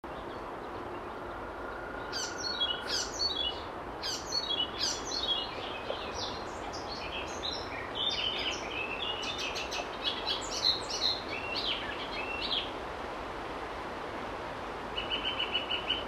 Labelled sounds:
Icterine Warbler (Hippolais icterina)
- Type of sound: song
- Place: Warszawa, Wyścigi, Poland
- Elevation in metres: 100
- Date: 2012-05-22 13:06